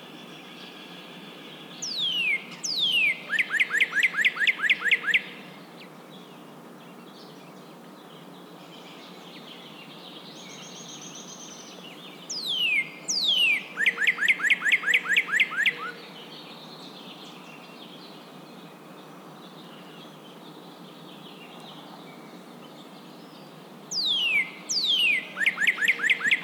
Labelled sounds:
Northern Cardinal (Cardinalis cardinalis)
- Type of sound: song